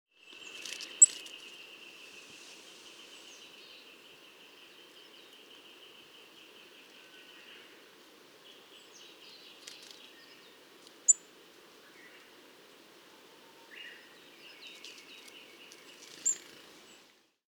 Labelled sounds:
Willow Tit (Poecile montanus)
- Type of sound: call
- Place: Oketo Lake forest, Hokkaido, Japan
- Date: 2015-06-02 9:00
- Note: soft calls at close range